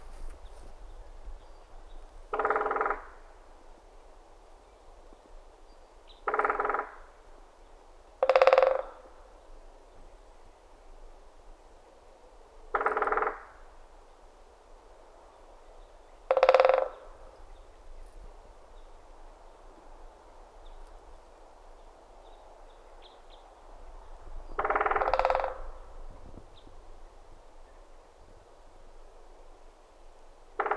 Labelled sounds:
Great Spotted Woodpecker (Dendrocopos major)
- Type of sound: drumming